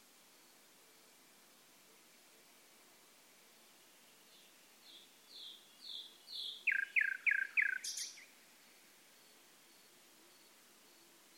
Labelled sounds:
Common Nightingale (Luscinia megarhynchos)
- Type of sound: song